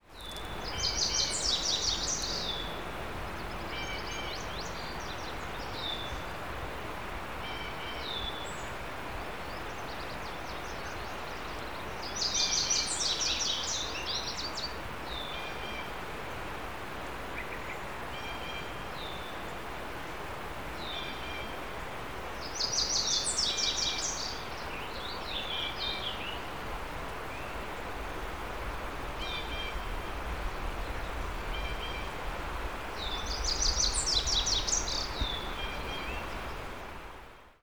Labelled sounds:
Lazuli Bunting (Passerina amoena)
- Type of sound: song
- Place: Sylvan Dale Guest Ranch, Larimer County, Colorado, United States
- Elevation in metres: 1600
- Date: 2016-07-08 09:57
- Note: The closer Lazuli Bunting sand 4 times. There was one moe further away that is bairly audible. At 0:14 and 0:26 is a western Warbling Vireo. throughout this recording you can hear the Reent Reent of a Blue Jay